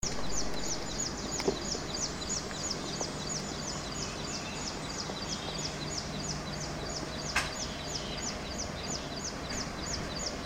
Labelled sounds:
Sao Tome Prinia (Prinia molleri)
- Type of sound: call, flight call
- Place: Bom Successo, Sao Tome
- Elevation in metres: 1200
- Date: 2018-01-17 11:00